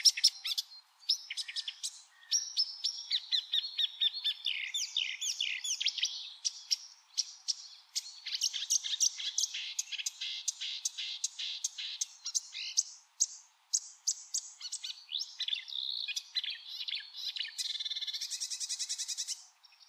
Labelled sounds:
Marsh Warbler (Acrocephalus palustris)
- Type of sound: song